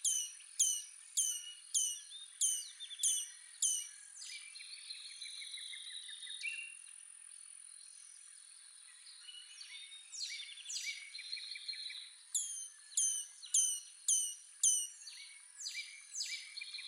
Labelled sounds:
Violet-crowned Hummingbird (Leucolia violiceps)
- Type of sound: song